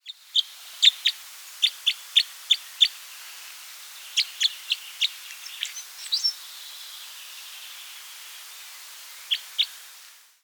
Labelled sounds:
Red Crossbill (Loxia curvirostra)
- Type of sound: call
- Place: Tromsdalen, Verdal, Nord-Trøndelag, Norway
- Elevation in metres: 260
- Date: 2016-04-12 17:00